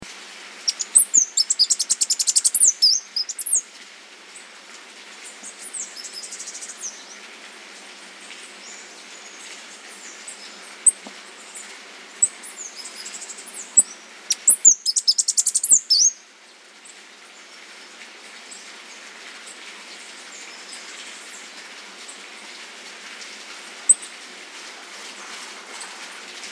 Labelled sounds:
Sooty-capped Bush Tanager (Chlorospingus pileatus)
- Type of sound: song
- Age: adult
- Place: Las Cataratas Lodge, Copey, Dota, Provincia de Cartago, Costa Rica
- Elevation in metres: 2750
- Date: 2019-07-26 17:30